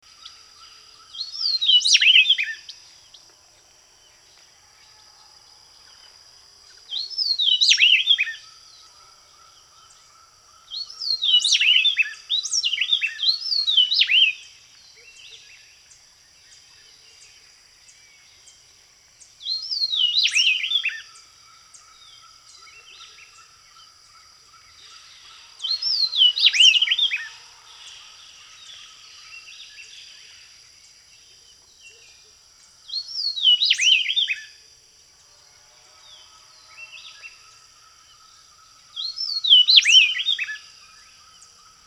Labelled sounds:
Spot-breasted Wren (Pheugopedius maculipectus)
- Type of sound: song
- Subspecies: maculipectus
- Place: Santa María Jacatepec, Oaxaca, Mexico
- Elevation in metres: 50
- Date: 2015-03-16 07:00
- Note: natural vocalization; short songs from a pair of birds moving low through roadside scrub adjacent to humid forest on limestone karst